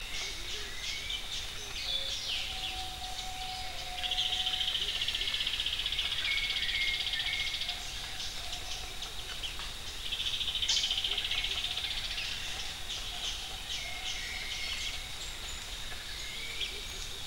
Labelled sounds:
Trilling Gnatwren (Ramphocaenus melanurus)
- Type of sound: song
- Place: Bonampak, Chiapas, Mexico
- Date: 2003-04-10 10:00
- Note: ID certainty 90%. (Archiv. tape 165 side A track 3 seq. A)